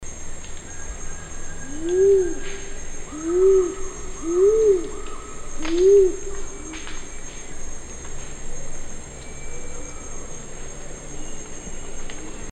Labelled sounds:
Pink-spotted Fruit Dove (Ptilinopus perlatus)
- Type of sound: song
- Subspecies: zonurus
- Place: Kiunga Km17 on road to Tabubil, Papua New Guinea
- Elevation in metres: 70
- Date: 2015-07-21 15:36
- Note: Probably the same bird as XC267888